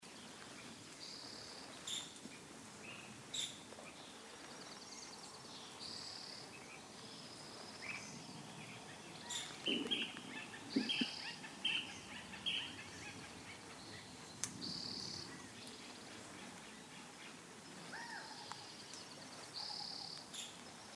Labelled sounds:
Acorn Woodpecker (Melanerpes formicivorus)
- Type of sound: call
- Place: Pinnacles National Park, San Benito County, California, United States
- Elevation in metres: 480
- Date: 2019-05-22 09:00
- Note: Identity confirmed after discussion